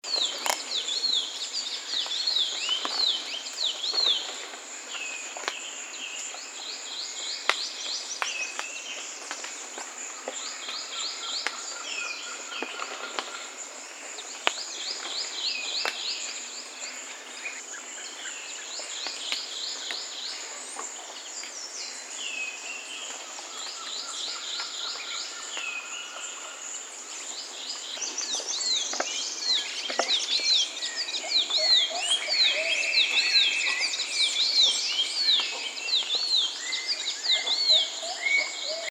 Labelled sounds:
Azure-shouldered Tanager (Thraupis cyanoptera)
- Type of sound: song
- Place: Caraguatatuba, Paraibuna, São Paulo, Brazil
- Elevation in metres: 800
- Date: 2015-10-19 08:00